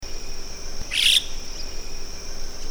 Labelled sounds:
Tanimbar Starling (Aplonis crassa)
- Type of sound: call
- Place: Tanimbar Islands: site 3 (approx location), Indonesia
- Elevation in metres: 60
- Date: 2012-08-20 08:00
- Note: A pair nest prospecting in a hollow near the top of a broken off tree stump. Single call note is different from those on the other cut from this pair - XC122027. Note that the location on the map is approximate